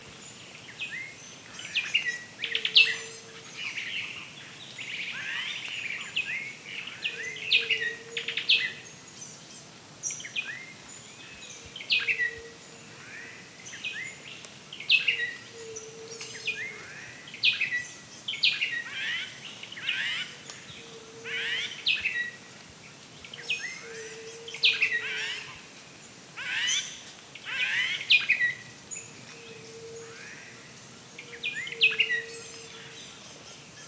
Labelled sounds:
White-bellied Wren (Uropsila leucogastra)
- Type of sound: song
- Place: Playa de Oro Road, Colima, Mexico
- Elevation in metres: 0
- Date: 2002-03-28 08:30
- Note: ID certainty 100%. (Archiv. tape 143 side A track 37 seq. A)